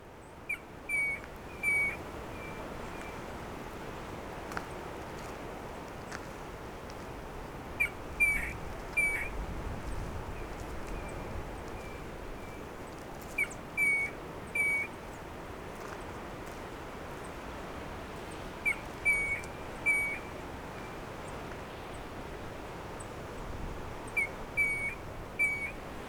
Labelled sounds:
Cajamarca Antpitta (Grallaria cajamarcae)
- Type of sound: song
- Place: Provincia de Huancabamba, Piura, Peru
- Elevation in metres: 3200
- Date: 2018-12-09 08:00